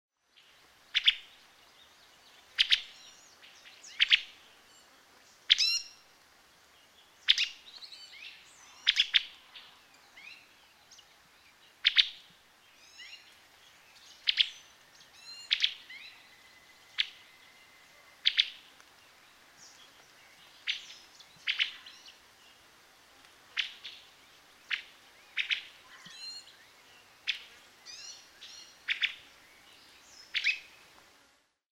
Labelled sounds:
Grey-backed Camaroptera (Camaroptera brevicaudata)
- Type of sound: call
- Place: Kiang West, Lower River, Gambia
- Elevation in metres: 40
- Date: 2018-06-22 09:30